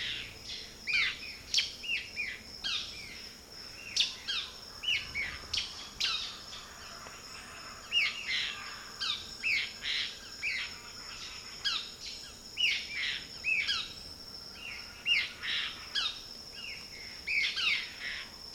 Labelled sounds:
Black-chinned Antbird (Hypocnemoides melanopogon)